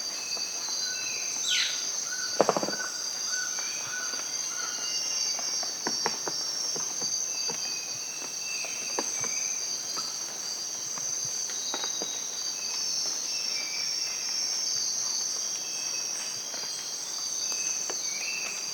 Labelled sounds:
Guayaquil Woodpecker (Campephilus gayaquilensis)